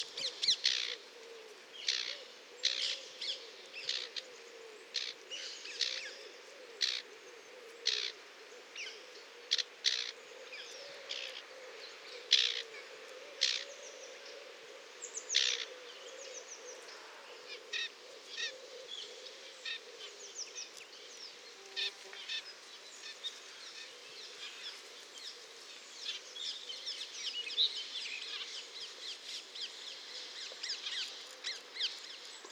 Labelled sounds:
Eurasian Reed Warbler (Acrocephalus scirpaceus)
- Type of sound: begging call, call, rattle
- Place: Gif-sur-Yvette, Essonne, Île-de-France, France
- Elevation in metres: 70
- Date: 2020-07-26 06:00